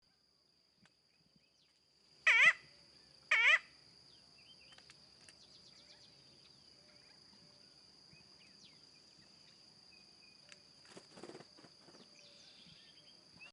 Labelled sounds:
Cuban Green Woodpecker (Xiphidiopicus percussus)
- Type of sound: call
- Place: La Turba, Cienaga de Zapata, Matanzas, Cuba
- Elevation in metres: 10
- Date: 2014-12-30 07:03
- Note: Identification kindly provided by Andy Mitchell (thank you!) in forum discussion for recording XC318337. Near to the beginning of the La Turba bund